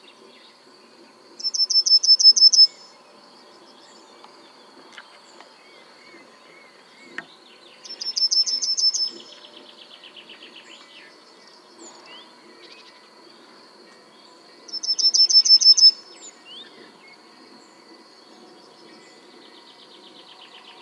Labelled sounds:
Yellowhammer (Emberiza citrinella)
- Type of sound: song
- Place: Herbetswil, Thal, Solothurn, Switzerland
- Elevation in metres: 900
- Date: 2018-05-31 05:39